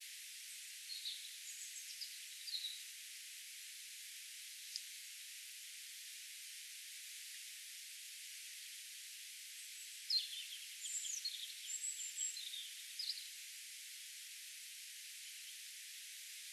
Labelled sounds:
European Robin (Erithacus rubecula)
- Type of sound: song
- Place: East of awo-Senioren Haunstetten - near Augsburg, Germany
- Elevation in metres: 500
- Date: 2015-06-11 21:00